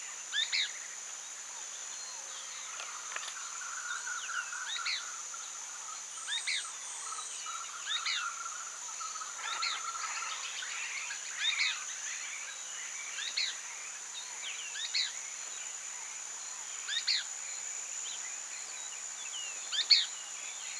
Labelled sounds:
Pale-breasted Spinetail (Synallaxis albescens)
- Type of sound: song